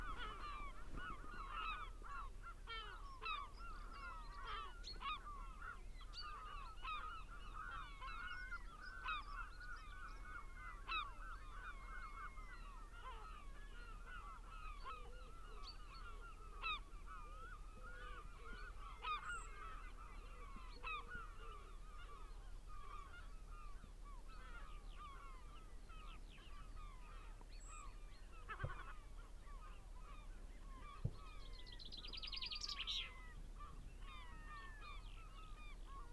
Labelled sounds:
European Herring Gull (Larus argentatus)
- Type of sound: call, flight call
- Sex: female, male
- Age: adult
- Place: Ryedale Disrict, (near Helperthorpe), North Yorkshire, England, United Kingdom
- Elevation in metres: 80
- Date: 2021-03-06 08:20
- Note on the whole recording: Herring gull call ... dpa 4060s in parabolic to MixPre3 ... not edited ... background noise ... some 500+ birds